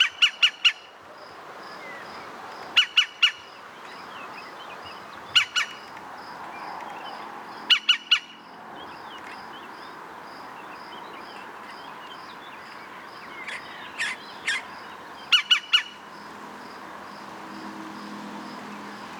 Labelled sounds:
European Green Woodpecker (Picus viridis)
- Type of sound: call